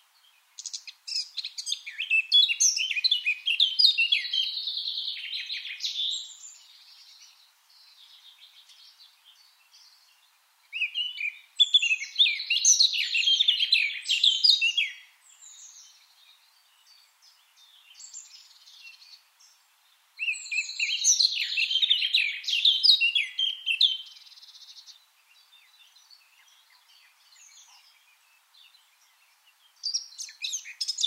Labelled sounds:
Eurasian Blackcap (Sylvia atricapilla)
- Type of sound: song